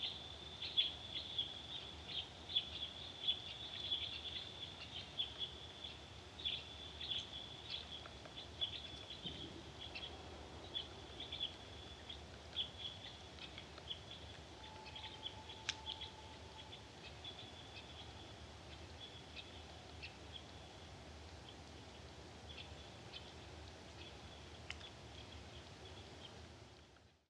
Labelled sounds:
Parrot Crossbill (Loxia pytyopsittacus)
- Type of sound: flight call